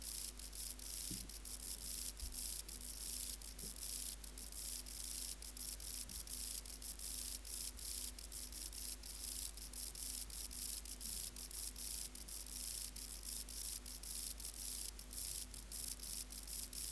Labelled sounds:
Chorthippus karelini
- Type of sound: courtship song
- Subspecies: bruttius
- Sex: male
- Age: adult
- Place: Calabria, Lago Ampollino, Cantoniera Berberano, Italy
- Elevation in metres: 1280
- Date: 1997-09-05 21:00
- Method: studio recording
- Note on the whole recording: specimen 1+f, mic, balts, 25°C, setting:10, social: mf